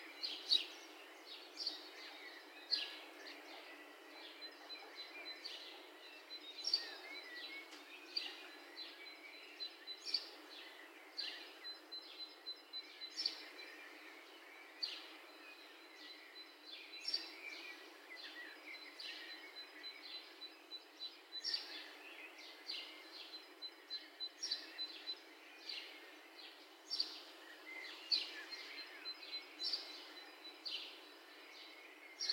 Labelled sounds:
House Sparrow (Passer domesticus)